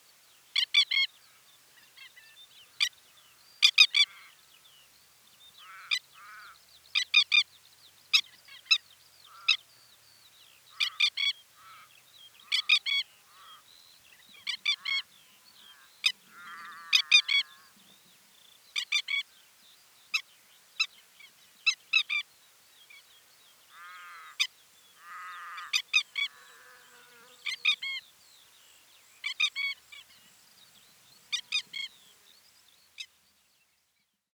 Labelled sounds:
Banded Lapwing (Vanellus tricolor)
- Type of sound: call